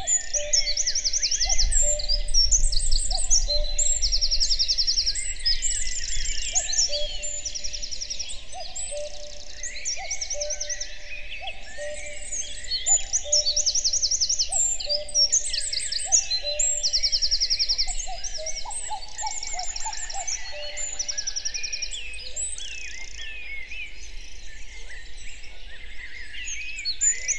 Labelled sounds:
Common Cuckoo (Cuculus canorus)
- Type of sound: song